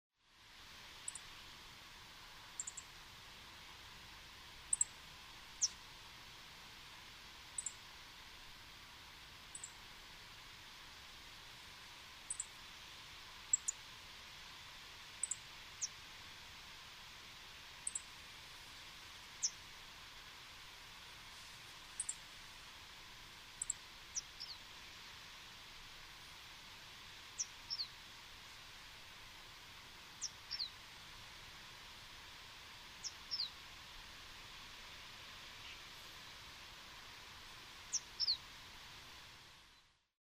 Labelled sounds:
Meadow Bunting (Emberiza cioides)
- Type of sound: song and call
- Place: Ile Alatau NP--Kaskelen Valley, Kazakhstan
- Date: 2023-05-17 09:00